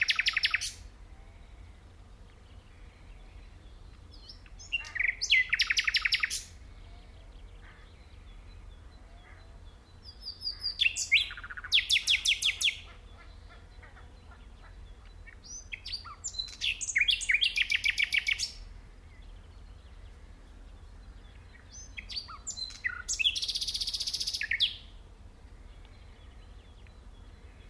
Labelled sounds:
Common Nightingale (Luscinia megarhynchos)
- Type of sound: song